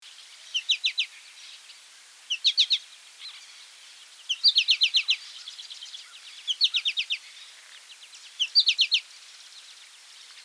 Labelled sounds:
American Goldfinch (Spinus tristis)
- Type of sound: song
- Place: Glacial Lakes State Park, Pope County, Minnesota, United States
- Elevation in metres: 380
- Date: 2018-07-24 06:12
- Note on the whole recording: Singing from a tree in marshy tallgrass prairie